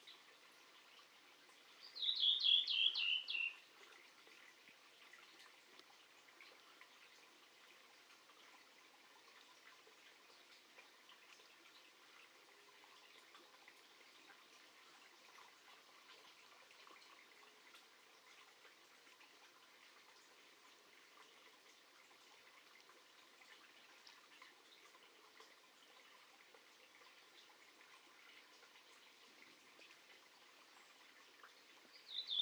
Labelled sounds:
Redwing (Turdus iliacus)
- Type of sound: song
- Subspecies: iliacus
- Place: Tähtvere Parish, Tartu maakond, Estonia
- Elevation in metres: 30
- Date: 2020-07-06 21:00